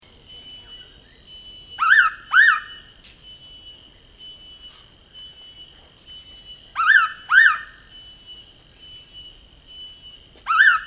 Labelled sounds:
Mangrove Pitta (Pitta megarhyncha)
- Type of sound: song
- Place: Pulau Ubin, Singapore
- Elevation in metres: 0
- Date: 2017-04-01 10:25